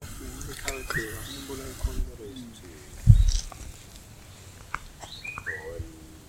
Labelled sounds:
Whiskered Wren (Pheugopedius mystacalis)
- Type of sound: call
- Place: Reserva La Romera, Sabaneta, Antioquia, Colombia
- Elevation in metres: 2000
- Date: 2022-09-24 11:00
- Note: No se pudo visualizar, el individuo se encontraba en zona boscosa